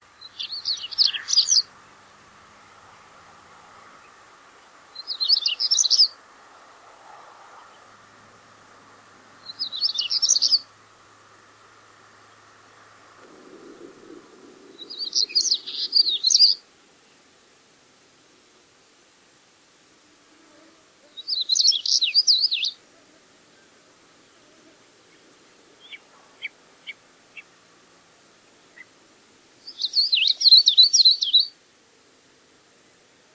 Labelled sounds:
Siberian Stonechat (Saxicola maurus)
- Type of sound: song
- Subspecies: maurus
- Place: Liperi, North Karelia, Finland
- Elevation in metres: 80
- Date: 2012-06-16 07:00